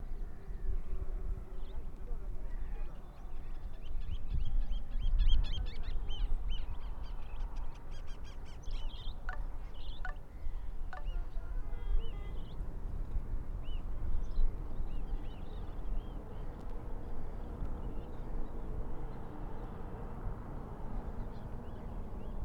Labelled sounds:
Black-bellied Tern (Sterna acuticauda)
- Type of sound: flight call
- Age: adult
- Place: Kadapa, Andhra Pradesh, India
- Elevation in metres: 120
- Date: 2019-10-31 12:15